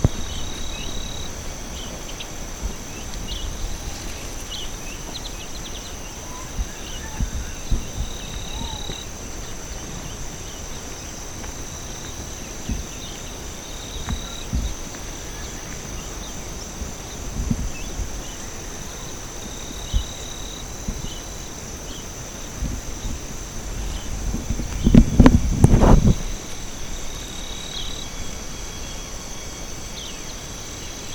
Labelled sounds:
Bismarck White-eye (Zosterops hypoxanthus)
- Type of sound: call
- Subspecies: hypoxanthus
- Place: Lakamala, Limbin Rd., New Ireland Province, Papua New Guinea
- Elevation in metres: 950
- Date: 2014-02-14 09:00
- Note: Flock in open area wih small trees